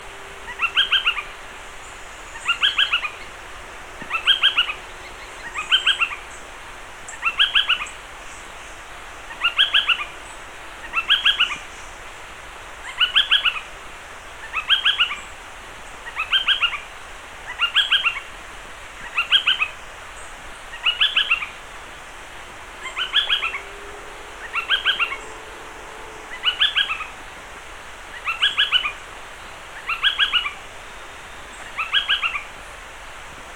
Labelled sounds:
Caracas Tapaculo (Scytalopus caracae)
- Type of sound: song
- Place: Colonia Tovar area, Aragua, Venezuela
- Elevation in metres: 1800
- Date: 1996-06-30 18:00
- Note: ID certainty 100%. (Archiv. tape 45 side A track 29 seq. A)